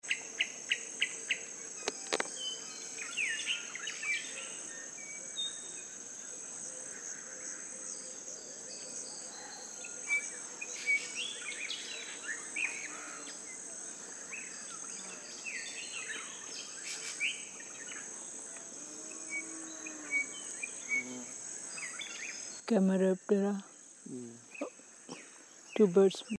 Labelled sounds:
Green-backed Camaroptera (Camaroptera brachyura)
- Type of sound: call
- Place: Jozani, Kati, Unguja South Region, Tanzania
- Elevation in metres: 10
- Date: 2019-10-02 07:30
- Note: There was something else in the background